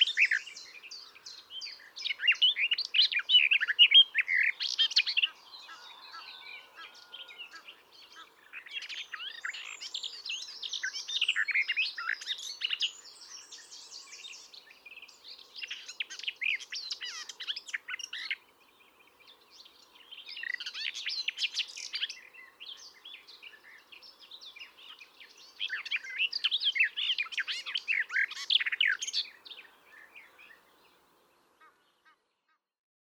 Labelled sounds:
Garden Warbler (Sylvia borin)
- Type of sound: song